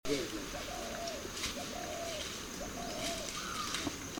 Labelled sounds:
Spotted Dove (Spilopelia chinensis)
- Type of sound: call
- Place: pm India devaliya lion national park, India
- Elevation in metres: 5
- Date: 2012-04-01 2:00